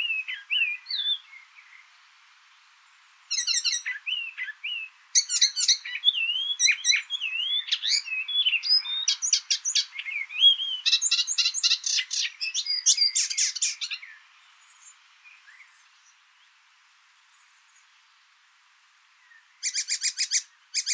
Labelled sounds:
Icterine Warbler (Hippolais icterina)
- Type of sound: song